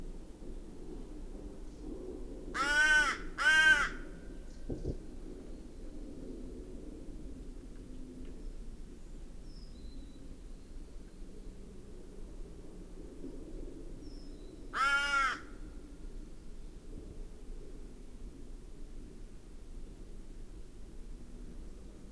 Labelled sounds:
Carrion Crow (Corvus corone)
- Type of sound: call
- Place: Ryedale District (near West Lutton), North Yorkshire, England, United Kingdom
- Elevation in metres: 100
- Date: 2012-02-05 07:25